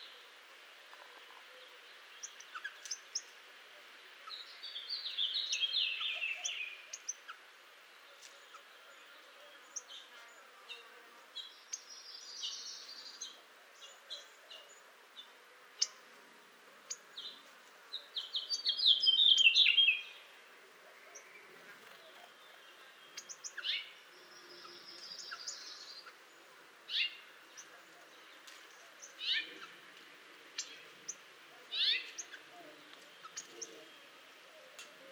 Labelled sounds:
Northern Cardinal (Cardinalis cardinalis)
- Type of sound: call